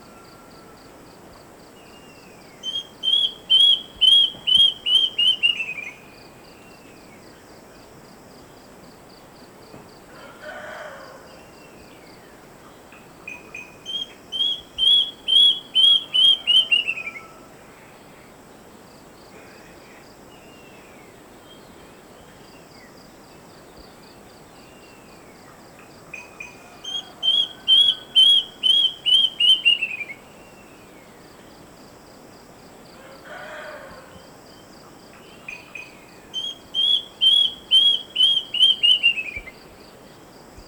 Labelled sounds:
Plaintive Cuckoo (Cacomantis merulinus)
- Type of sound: dawn song